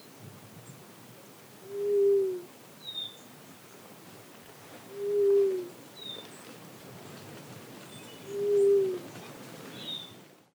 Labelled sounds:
White-throated Quail-Dove (Zentrygon frenata)
- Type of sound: song